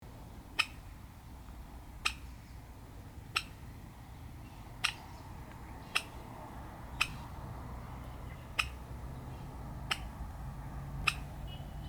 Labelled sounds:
Common Moorhen (Gallinula chloropus)
- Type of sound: alarm call, call
- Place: Sarıçay, Merkez, Çanakkale, Turkey
- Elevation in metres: 10
- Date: 2020-06-18 20:24